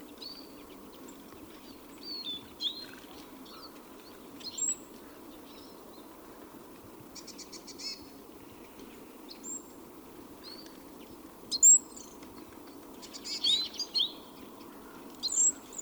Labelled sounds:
Goldcrest (Regulus regulus)